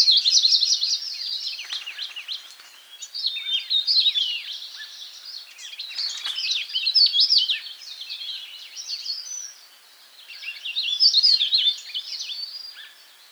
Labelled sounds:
Lompobattang Leaf Warbler (Phylloscopus sarasinorum)
- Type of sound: song